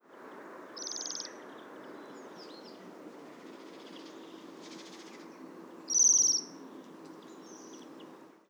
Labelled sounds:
Bohemian Waxwing (Bombycilla garrulus)
- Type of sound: flight call
- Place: Umeå stad, Västerbottens län, Sweden
- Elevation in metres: 10
- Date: 2019-11-01 14:00